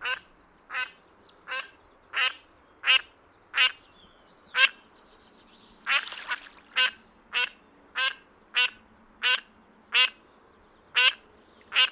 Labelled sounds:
Green-winged Teal (Anas carolinensis)
- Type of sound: call